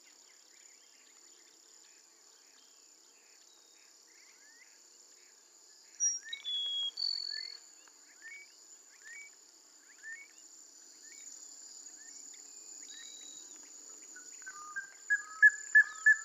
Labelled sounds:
Plumbeous Ibis (Theristicus caerulescens)
- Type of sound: call